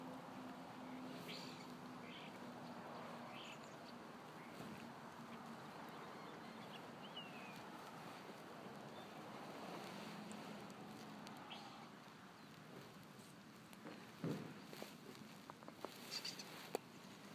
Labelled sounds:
Common Starling (Sturnus vulgaris)
- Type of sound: call, song
- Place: Fortuna, Humboldt County, California, United States
- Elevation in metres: 20
- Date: 2015-12-22 09:00